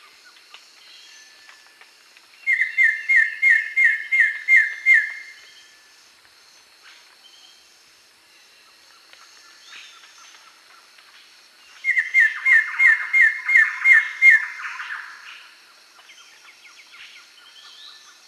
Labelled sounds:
Goeldi's Antbird (Percnostola goeldii)
- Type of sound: song